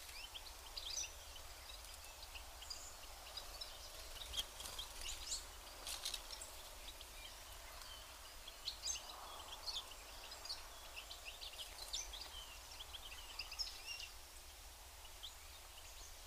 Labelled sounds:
European Goldfinch (Carduelis carduelis)